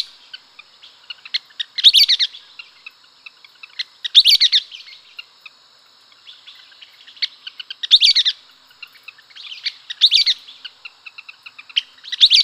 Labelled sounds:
Western Kingbird (Tyrannus verticalis)
- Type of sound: dawn song